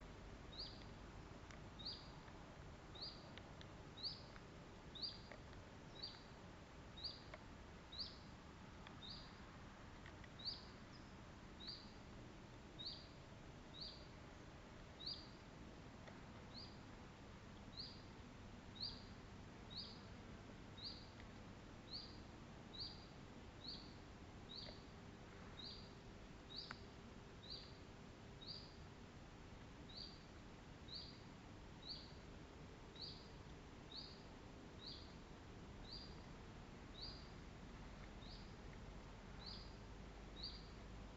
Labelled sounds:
Common Chiffchaff (Phylloscopus collybita)
- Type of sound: call
- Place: Urzhumskoye lesnichestvo, Zvenigovsky District, Mari El Republic, Russian Federation
- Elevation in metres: 70
- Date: 2013-08-24 08:00